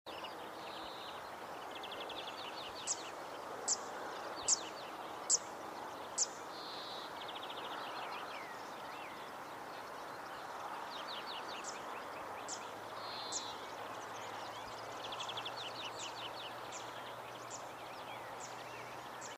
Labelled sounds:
Zitting Cisticola (Cisticola juncidis)
- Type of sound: song
- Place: parque del tamarguillo, sevilla, andalucía, Spain
- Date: 2015-05-08